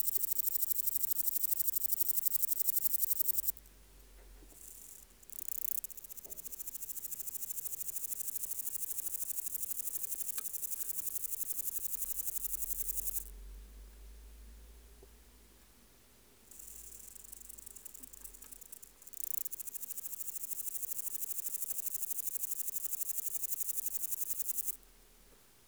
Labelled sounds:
Omocestus haemorrhoidalis